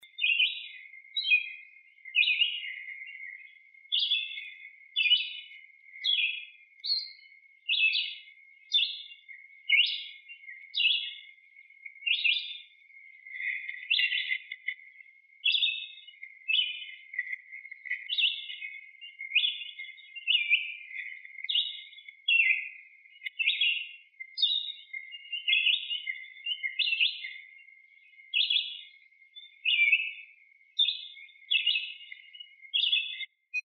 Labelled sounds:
Red-eyed Vireo (Vireo olivaceus)
- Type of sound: song
- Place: Forth Hood, Texas, United States
- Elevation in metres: 260
- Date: 2010-05-15 09:00